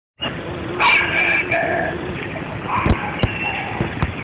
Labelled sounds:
Red Junglefowl (Gallus gallus)
- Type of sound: call
- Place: Kondang merak, South Malang, East Java, Indonesia
- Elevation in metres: 42
- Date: 2013-07-05 07:52
- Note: t is a lowland forest near the shore. The forest is pristine, but surrounded by Tectona trees production forest. The weather was cloudy. The sound is quite loud, recordable from 30